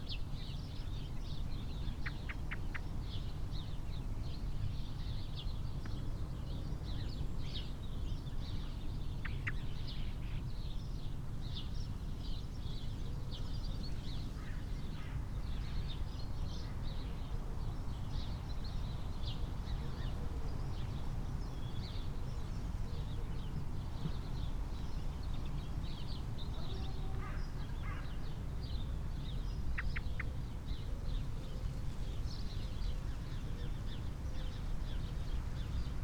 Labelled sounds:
Common Blackbird (Turdus merula)
- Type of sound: call